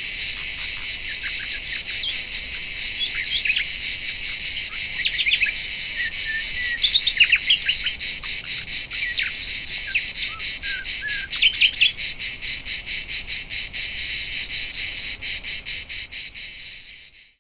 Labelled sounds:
Common Nightingale (Luscinia megarhynchos)
- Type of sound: song